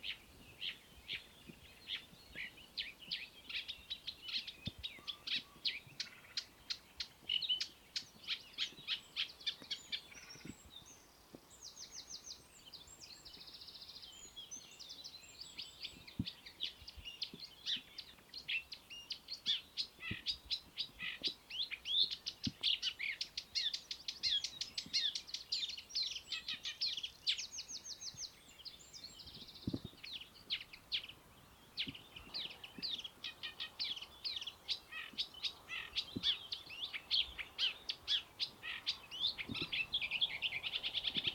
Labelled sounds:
Marsh Warbler (Acrocephalus palustris)
- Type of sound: song
- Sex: male
- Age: adult
- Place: Arrondissement d'Amiens (near Daours), Somme, Hauts-de-France, France
- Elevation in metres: 30
- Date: 2022-05-30 09:39